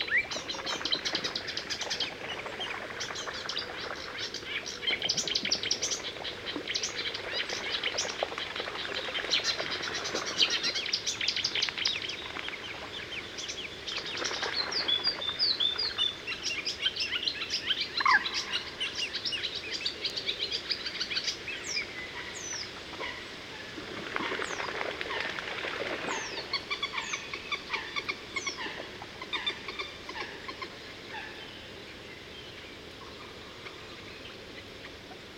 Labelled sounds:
Marsh Warbler (Acrocephalus palustris)
- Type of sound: song